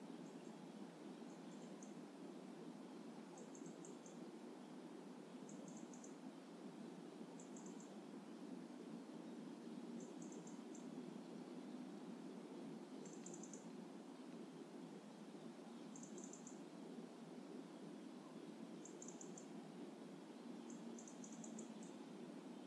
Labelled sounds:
European Robin (Erithacus rubecula)
- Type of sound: call
- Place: Bobingen / Schwettinger -in Bayern, Germany
- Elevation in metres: 516
- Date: 2018-11-19